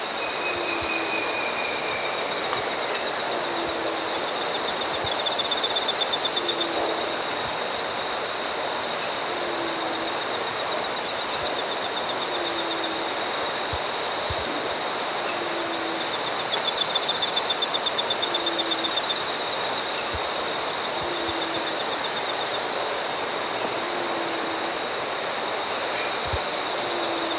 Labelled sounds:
Ruddy Quail-Dove (Geotrygon montana)
- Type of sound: song
- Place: Boa Nova humid area, Bahia, Brazil
- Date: 2004-02-05 09:00
- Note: ID certainty 100%. (Archiv. tape 308 side A track 7 seq. C)